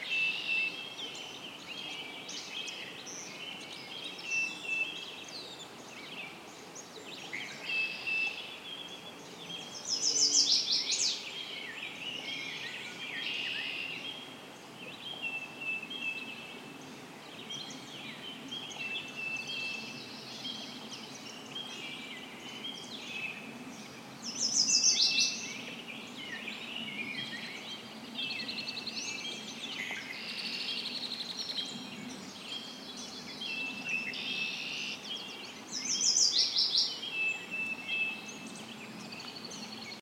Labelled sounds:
Chestnut-sided Warbler (Setophaga pensylvanica)
- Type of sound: song